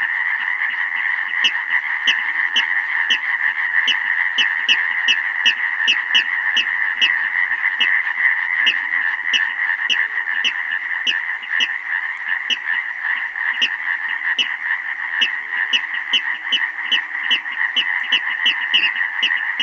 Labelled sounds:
Water Rail (Rallus aquaticus)
- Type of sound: song